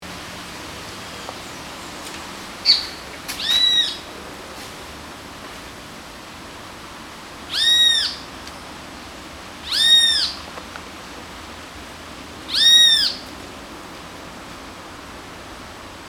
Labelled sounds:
Great Kiskadee (Pitangus sulphuratus)
- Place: Serra Caçador - Laurentino - Santa Catarina, Brazil
- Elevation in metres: 450
- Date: 2008-07-05 08:00